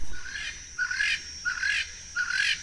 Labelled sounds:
Red-necked Spurfowl (Pternistis afer)
- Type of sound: call
- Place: Nyabushozi (near Village), Kiruhura, Western Region, Uganda
- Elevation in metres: 1300
- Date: 2005-11-17 09:30
- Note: No modification. Wooded savannah